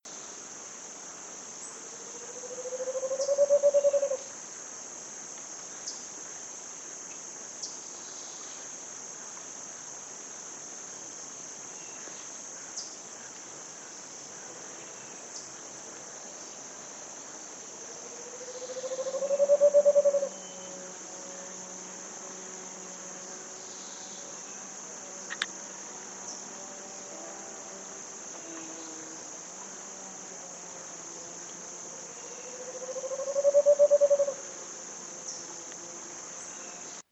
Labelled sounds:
Scaled Antpitta (Grallaria guatimalensis)
- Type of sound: song
- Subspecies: regulus
- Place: Cabañas Yankuam, Zamora-Chinchipe, Ecuador
- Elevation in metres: 1000
- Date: 2013-12-05 10:00
- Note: In roadside scrub/low vegetation next to forest